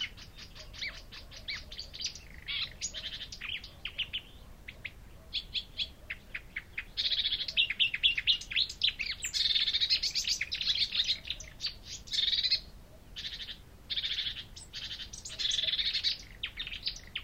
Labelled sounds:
Marsh Warbler (Acrocephalus palustris)
- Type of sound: song